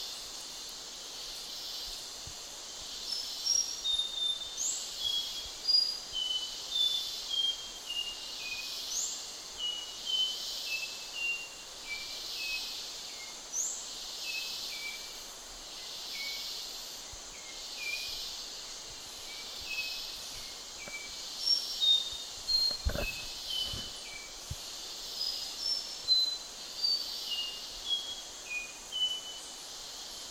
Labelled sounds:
Northern Nightingale-Wren (Microcerculus philomela)
- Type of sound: song